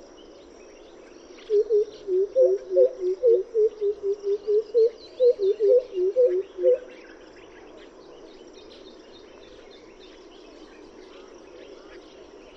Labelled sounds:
Blue-headed Coucal (Centropus monachus)
- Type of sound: song